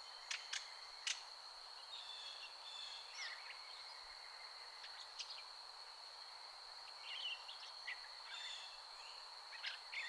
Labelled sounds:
Grey Catbird (Dumetella carolinensis)
- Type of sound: subsong